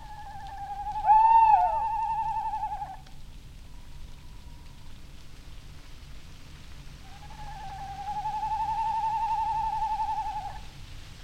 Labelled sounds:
Tawny Owl (Strix aluco)
- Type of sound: call